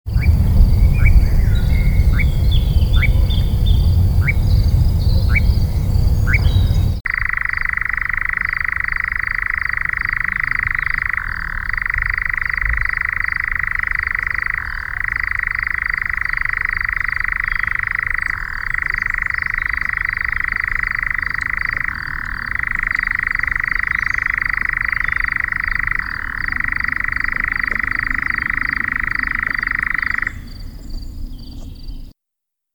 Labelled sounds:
European Nightjar (Caprimulgus europaeus)
- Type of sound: call, flight call, song
- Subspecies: europaeus
- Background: Turdus philomelos (?)
- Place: North Rhine-Westphalia (near Brüggen), Düsseldorf, Nordrhein-Westfalen, Germany
- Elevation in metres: 60
- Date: 2016-05-27 22:00
- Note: - flight call 0:00, song 0:07 - noise reduction, edited between call and song - habitat: open heath area in a forrest, good weather conditions, - bird was visible in flight, invisible on ground while singing - recorded with Zoom H6 + Sennheiser MHK 816